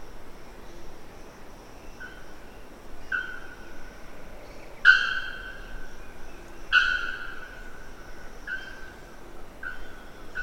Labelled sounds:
Bare-throated Bellbird (Procnias nudicollis)
- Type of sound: song